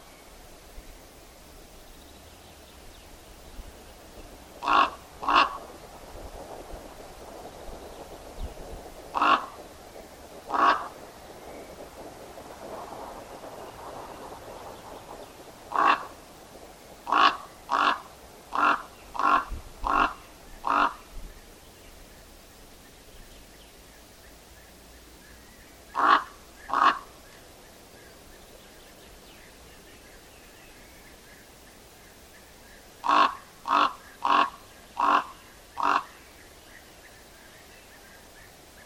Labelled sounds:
Northern Raven (Corvus corax)
- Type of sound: call